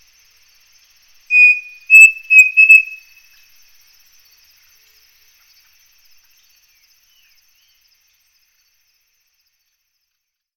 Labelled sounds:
Pavonine Cuckoo (Dromococcyx pavoninus)
- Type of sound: song